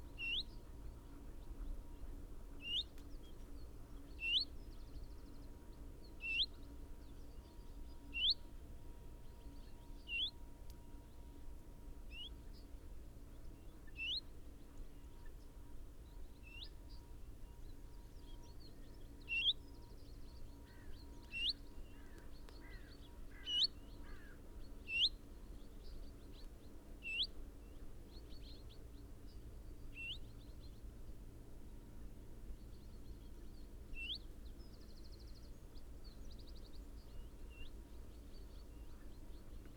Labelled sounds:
Willow Warbler (Phylloscopus trochilus)
- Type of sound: call